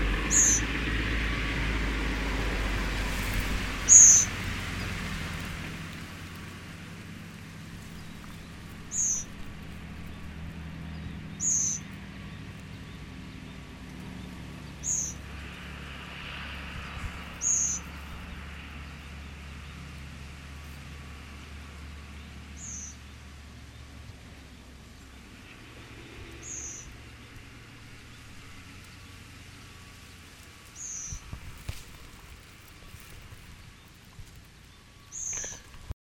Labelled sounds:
Song Sparrow (Melospiza melodia)
- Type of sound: call